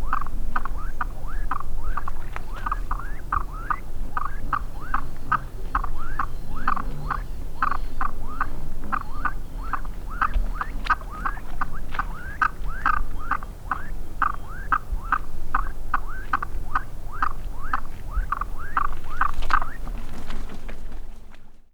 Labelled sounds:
Andean Goose (Chloephaga melanoptera)